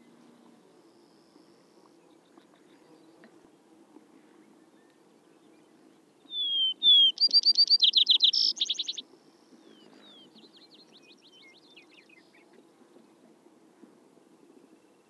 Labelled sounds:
Vesper Sparrow (Pooecetes gramineus)
- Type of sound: song